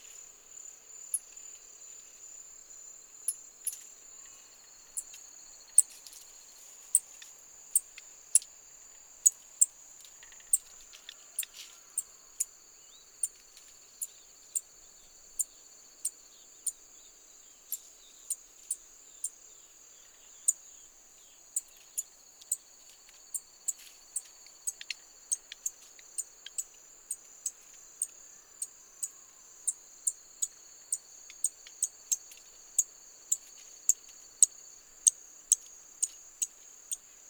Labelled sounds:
'Mantaro Thornbird' (Phacellodomus tax)
- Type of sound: call